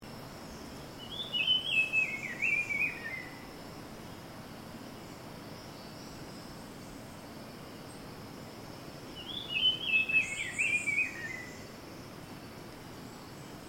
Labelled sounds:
Flame-templed Babbler (Dasycrotapha speciosa)
- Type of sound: song
- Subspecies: speciosa
- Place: Negros; Mt. Canlaon, Philippines
- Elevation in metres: 850
- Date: 2010-04-30
- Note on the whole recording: Previously published on AVoCet as AV10560. Certainty: 100%. ID determined by: not specifically indicated; recordist normally sees birds recorded and indicates if any question; matches XC cuts. GPS: estimate from Google Earth